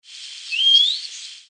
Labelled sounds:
Fuscous Flycatcher (Cnemotriccus fuscatus)
- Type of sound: call
- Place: Santa Cruz-Jardin Botanico, Bolivia